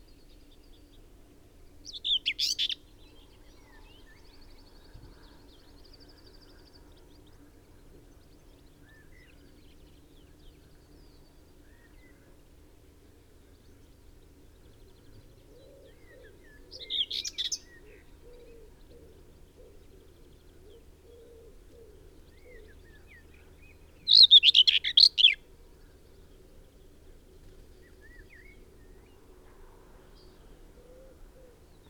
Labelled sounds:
Common Whitethroat (Curruca communis)
- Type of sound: flight call
- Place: Ryedale District (near Helperthorpe), North Yorkshire, England, United Kingdom
- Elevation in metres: 90
- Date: 2014-07-06 07:50